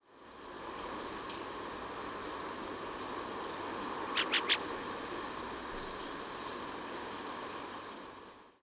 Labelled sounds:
Ring Ouzel (Turdus torquatus)
- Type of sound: nocturnal flight call
- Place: Hampden Park, East Sussex, United Kingdom
- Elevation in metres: 20
- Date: 2022-09-19 21:00